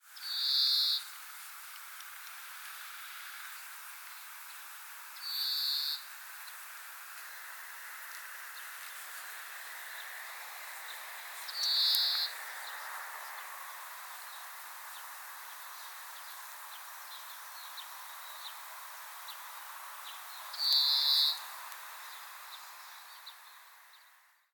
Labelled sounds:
European Greenfinch (Chloris chloris)
- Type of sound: call
- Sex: male
- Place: Traseiras do Centro de Saúde de Infias, São Vicente, Braga, Portugal
- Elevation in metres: 180
- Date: 2022-07-01 10:49